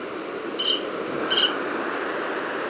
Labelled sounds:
Oriental Pratincole (Glareola maldivarum)
- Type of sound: call
- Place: Dongyin Nursery, Taiwan
- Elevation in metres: 20
- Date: 2020-04-13 18:00